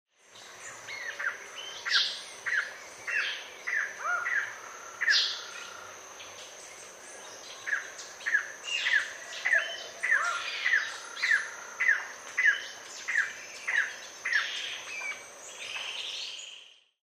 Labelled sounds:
Grey Antbird (Cercomacra cinerascens)